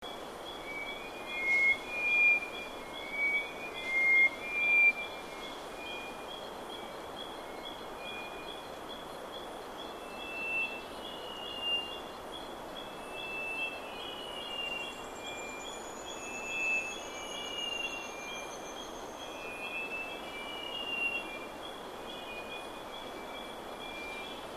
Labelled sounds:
Chestnut-breasted Wren (Cyphorhinus thoracicus)
- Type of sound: song
- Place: La Suiza (SFF Otun/Quimbaya), corregimiento La Florida, Pereira, Risaralda, Colombia
- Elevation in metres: 1900
- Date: 2010-01-29 11:00